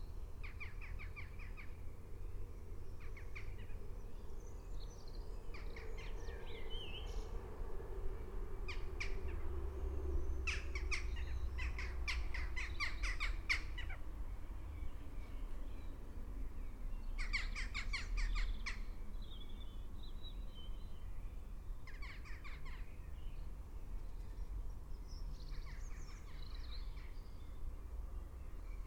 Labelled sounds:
Western Jackdaw (Coloeus monedula)
- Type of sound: flight call
- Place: Great Britain, North Yorkshire, England, United Kingdom
- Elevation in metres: 30
- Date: 2020-05-28 06:30